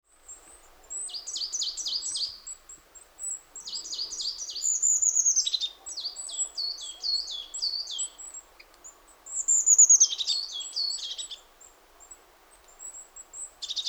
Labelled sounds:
Coal Tit (Periparus ater)
- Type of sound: song
- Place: Gmina Lipowiec Kościelny, mławski, mazowieckie, Poland
- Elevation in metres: 170
- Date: 2017-02-05 09:30